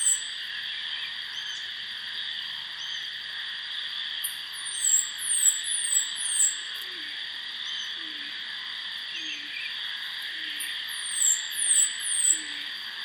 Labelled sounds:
Pectoral Sparrow (Arremon taciturnus)
- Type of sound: song